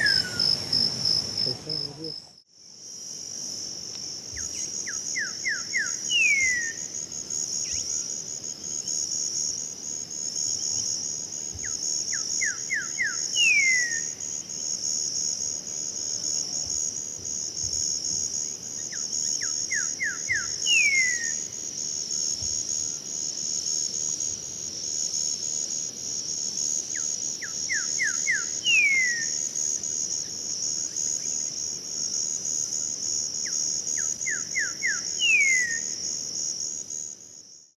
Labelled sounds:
Blue-grey Saltator (Saltator coerulescens)
- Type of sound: song